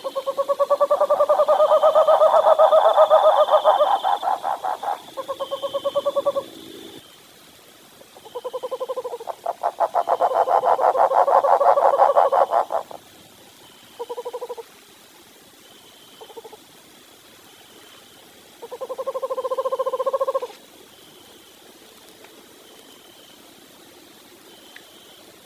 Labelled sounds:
Long-tufted Screech Owl (Megascops sanctaecatarinae)
- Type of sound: song